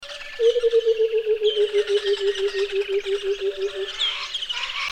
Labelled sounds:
Burchell's Coucal (Centropus burchellii)
- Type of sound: call
- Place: Mmabolela Reserve, Limpopo, Botswana
- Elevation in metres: 750
- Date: 2014-11-19 05:15
- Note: Recorded on the Botswana side of the Limpopo river, on 'The Bridge To Botswana'. Recording amplified significantly